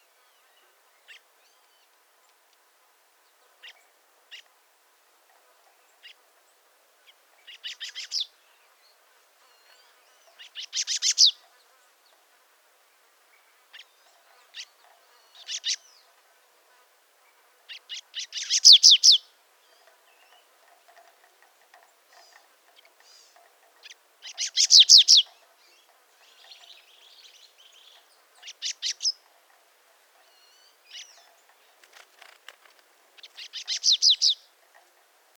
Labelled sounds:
Drab Seedeater (Sporophila simplex)
- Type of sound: song